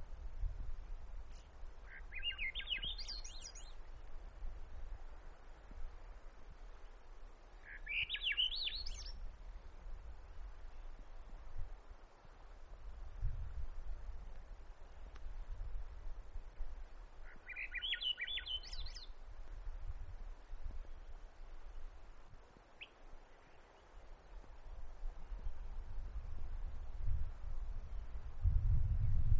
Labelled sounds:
Swainson's Thrush (Catharus ustulatus)
- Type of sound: song